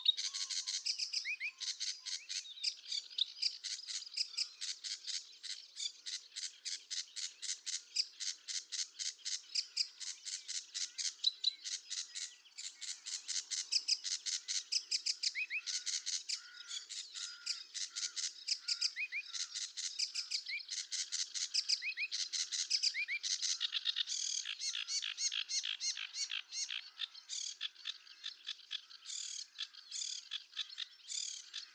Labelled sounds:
Sedge Warbler (Acrocephalus schoenobaenus)
- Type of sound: song